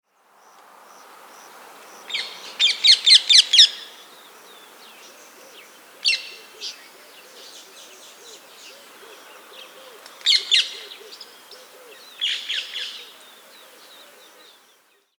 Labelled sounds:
Rose-ringed Parakeet (Psittacula krameri)
- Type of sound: call
- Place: Elardus Park, Pretoria, Gauteng, South Africa
- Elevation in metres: 1500
- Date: 2016-12-18 10:30
- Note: An alien species, currently increasing rapidly in number in Pretoria